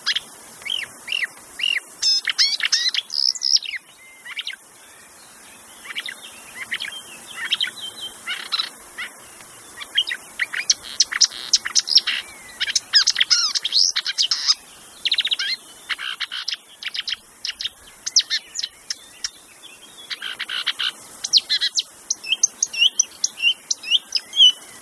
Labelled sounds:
Marsh Warbler (Acrocephalus palustris)
- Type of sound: song